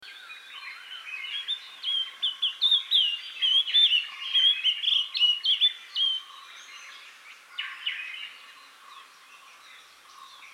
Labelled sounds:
Nilgiri Flycatcher (Eumyias albicaudatus)
- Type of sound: song
- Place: Doddabatta area, Ooty, Nilgiris, Tamil Nadu, India
- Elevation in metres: 2600
- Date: 2016-02-07 07:15